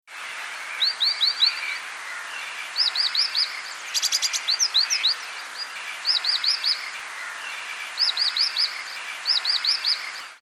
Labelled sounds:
Great Tit (Parus major)
- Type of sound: call
- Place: Eriskircher Ried Friedrichshafen, Germany
- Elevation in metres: 400
- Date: 2012-11-07 07:00
- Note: migration call of a northern bird, invasion 2012